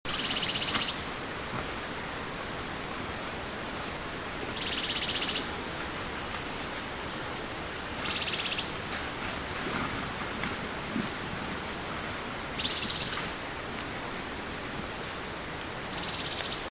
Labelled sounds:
Spot-winged Antbird (Myrmelastes leucostigma)
- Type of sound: flight call, song
- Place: Piamonte, Cauca, Colombia
- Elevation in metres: 260
- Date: 2021-06-23 11:30